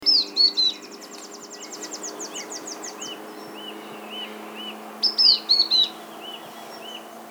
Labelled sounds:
Chinese Fulvetta (Fulvetta striaticollis)
- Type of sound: song
- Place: Wolong-Balangshan Rd, bends below tunnel, Sichuan, China
- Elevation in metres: 3000
- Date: 2013-05-28 16:21
- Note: First note of the first song phrase is probably missing